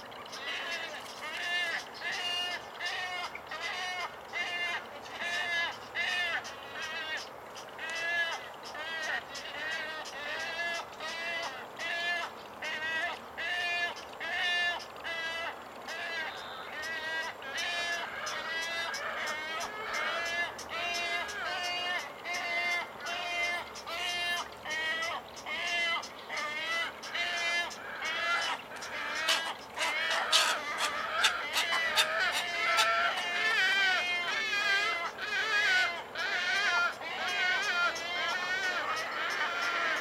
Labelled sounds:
Wood Stork (Mycteria americana)
- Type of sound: begging call